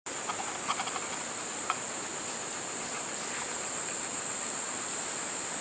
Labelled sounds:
Glittering-bellied Emerald (Chlorostilbon lucidus)
- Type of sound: song
- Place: Santa Rita do Novo Destino, Goiás, Chácara Jayrson, Brazil
- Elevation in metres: 500
- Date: 2018-04-28 15:59